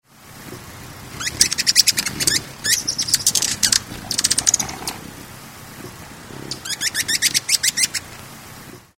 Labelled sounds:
Rivoli's Hummingbird (Eugenes fulgens)
- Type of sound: call
- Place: las cumbres, Guatemala
- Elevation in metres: 1700
- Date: 2011-04-18 08:00
- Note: Pine-oak woodland. Residential. This time it is right at the feeder. Wing-beats also discernable